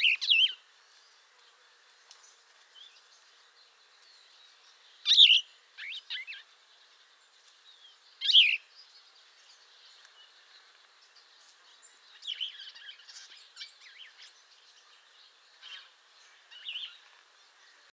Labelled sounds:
Plumbeous Vireo (Vireo plumbeus)
- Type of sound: song